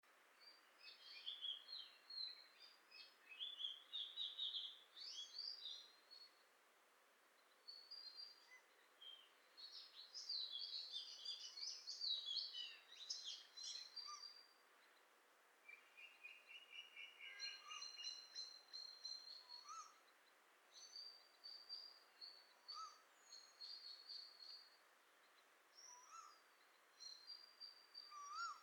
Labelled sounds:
Asian Koel (Eudynamys scolopaceus)
- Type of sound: call
- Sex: female, male
- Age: adult
- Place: Minhang Sports Park, Shanghai, China
- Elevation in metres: 10
- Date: 2019-05-29 6:43